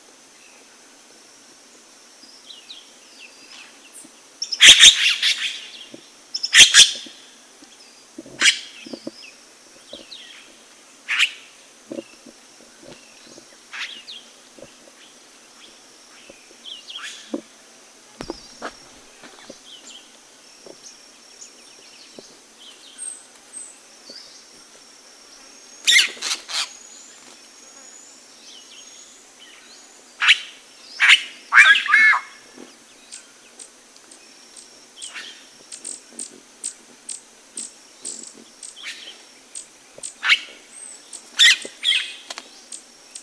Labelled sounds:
Red-rumped Cacique (Cacicus haemorrhous)